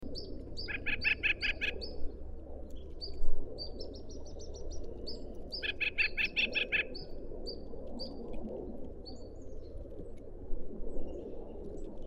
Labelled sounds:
White-breasted Nuthatch (Sitta carolinensis)
- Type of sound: call
- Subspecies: tenuissima
- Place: Taylor Crk Visitor Ctr (near South Lake Tahoe), El Dorado County, California, United States
- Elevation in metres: 1900
- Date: 2014-10-27 13:30
- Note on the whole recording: Diagnostic disyllabic quank call of tenuissima. Note that published range maps of this subspp are incorrect. All WBNU in Tahoe area are tenuissima, not aculeata Some noise reduction used to filter some vehicle noise. Habitat open Jeffrey Pine woodland with sagebrush understory